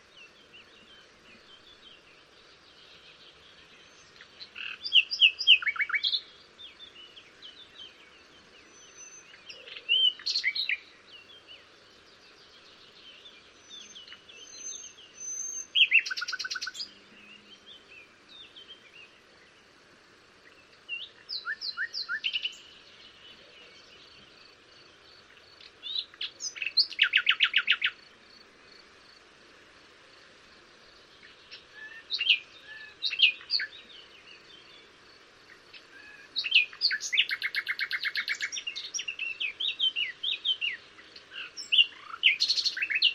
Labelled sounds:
Common Nightingale (Luscinia megarhynchos)
- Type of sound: song